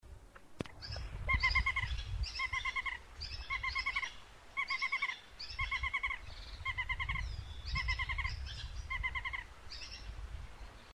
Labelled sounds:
Unicolored Tapaculo (Scytalopus unicolor)
- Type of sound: call, song
- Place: above Yanasana village, Maranon Valley, Peru
- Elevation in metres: 2875
- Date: 2006-06-26 10:00
- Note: ID confirmed by Niels Krabbe